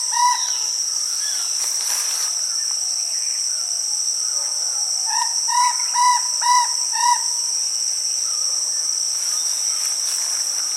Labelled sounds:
Chestnut-backed Owlet (Glaucidium castanotum)
- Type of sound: song